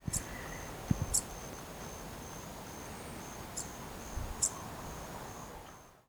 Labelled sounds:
Yellow-crowned Bishop (Euplectes afer)
- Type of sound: call
- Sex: male
- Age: adult
- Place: Arrozal Nossa Senhora do Rosário, Faro District, Portugal
- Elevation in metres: 0
- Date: 2023-09-08 17:13